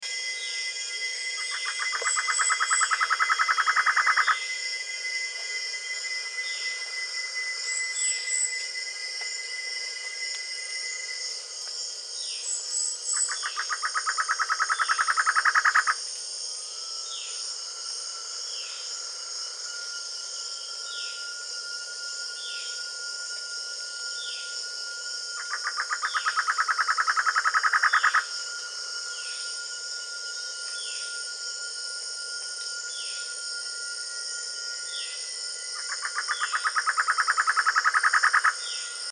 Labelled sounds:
Amazonian Antshrike (Thamnophilus amazonicus)
- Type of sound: song
- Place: Cristalino Jungle Lodge, MT, Brazil
- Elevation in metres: 250
- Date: 2009-08-18 17:15